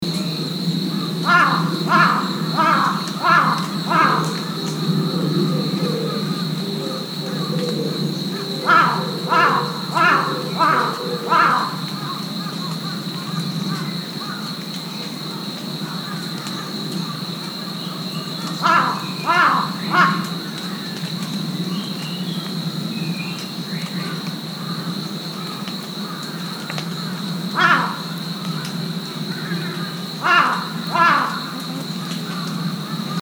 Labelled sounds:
Large-billed Crow (Corvus macrorhynchos)
- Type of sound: call
- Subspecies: connectens
- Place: Yuwandake area, Amami Island, Japan
- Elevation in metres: 550
- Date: 2013-06-16 06:46